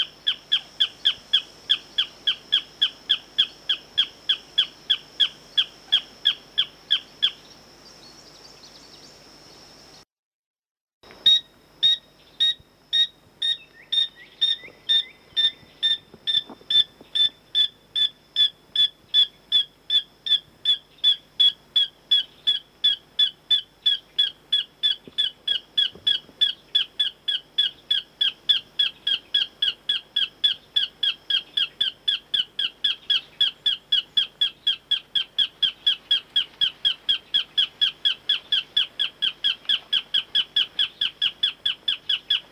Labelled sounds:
Madagascar Flufftail (Sarothrura insularis)
- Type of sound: song